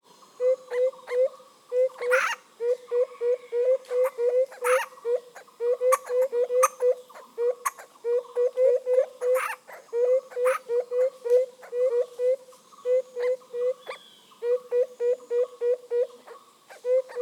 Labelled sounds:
Black Laughingthrush (Melanocichla lugubris)
- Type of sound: song
- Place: Fraser's Hill, Pahang, Malaysia
- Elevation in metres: 1200
- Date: 2019-09-12 07:30